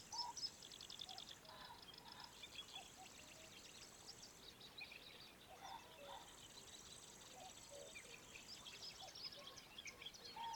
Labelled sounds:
Brown-cheeked Rail (Rallus indicus)
- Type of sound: song